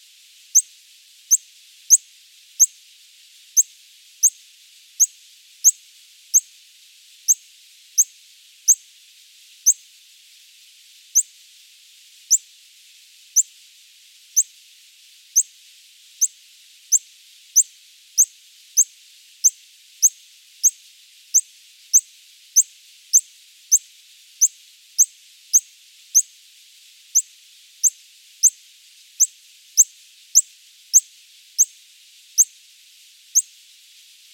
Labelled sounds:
Rufous-gaped Hillstar (Urochroa bougueri)
- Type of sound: call